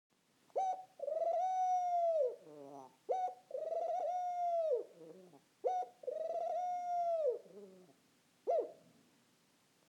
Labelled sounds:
African Collared Dove (Streptopelia roseogrisea)
- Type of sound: song
- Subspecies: risoria
- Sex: female
- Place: California (near Moreno Valley), Riverside County, California, United States
- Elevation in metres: 480
- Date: 2017-06-14 14:30
- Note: Feral Female, White plumage (mutation)